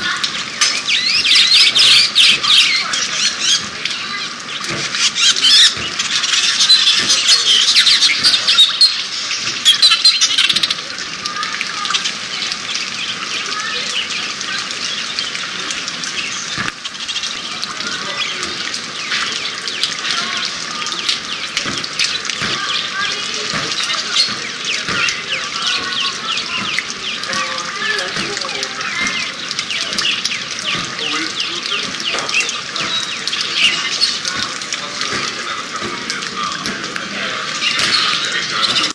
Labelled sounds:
Lesser Masked Weaver (Ploceus intermedius)
- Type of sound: song